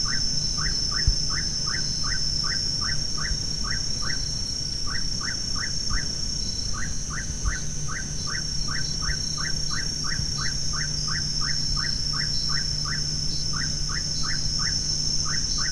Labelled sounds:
Puerto Rican Nightjar (Antrostomus noctitherus)
- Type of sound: song